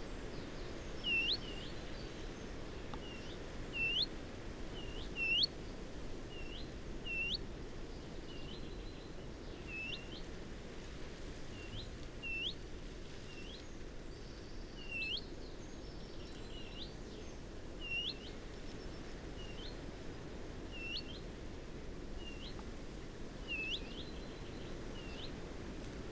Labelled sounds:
Willow Warbler (Phylloscopus trochilus)
- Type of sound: call